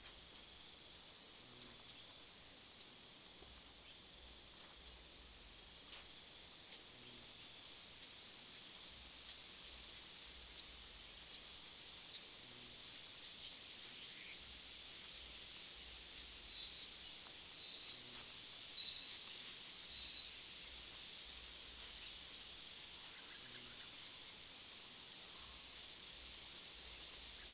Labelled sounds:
Striated Thornbill (Acanthiza lineata)
- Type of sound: call